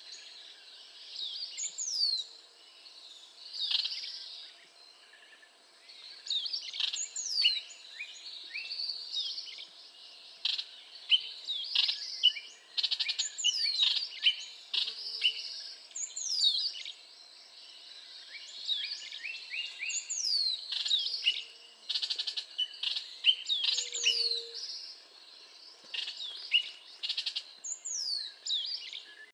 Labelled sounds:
Rose-throated Becard (Pachyramphus aglaiae)
- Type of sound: dawn song